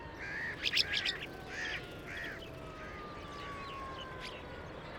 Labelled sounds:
Rosy Starling (Pastor roseus)
- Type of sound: flight call
- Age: adult, juvenile
- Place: Wamm Farms, Dibba Al Fujairah, Fujairah, United Arab Emirates
- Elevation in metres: 20
- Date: 2022-10-13 08:00
- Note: both adults and juvenile present in the flock